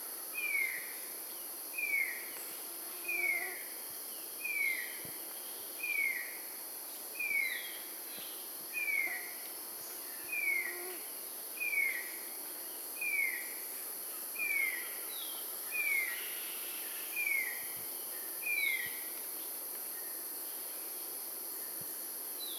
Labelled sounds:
Slaty-capped Shrike-Vireo (Vireolanius leucotis)
- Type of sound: song